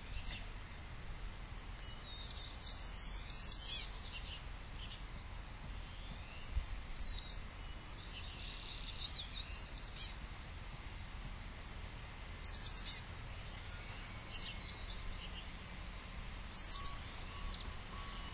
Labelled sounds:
Chestnut-backed Chickadee (Poecile rufescens)
- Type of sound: call